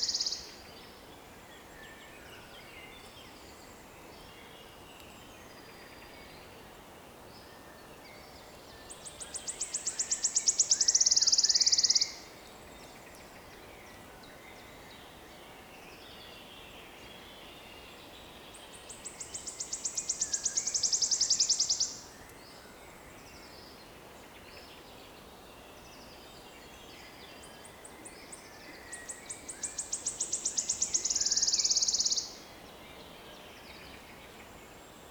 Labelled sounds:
Wood Warbler (Phylloscopus sibilatrix)
- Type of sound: song